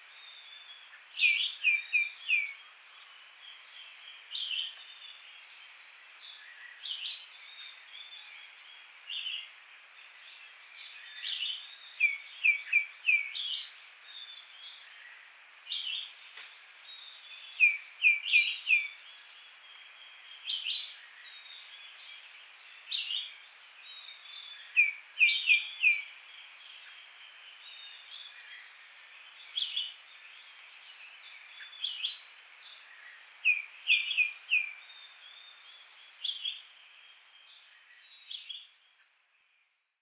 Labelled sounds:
White-winged Becard (Pachyramphus polychopterus)
- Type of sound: song